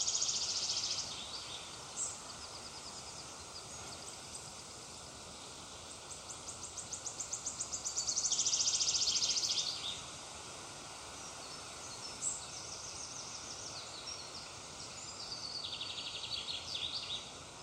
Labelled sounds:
Wood Warbler (Phylloscopus sibilatrix)
- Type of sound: song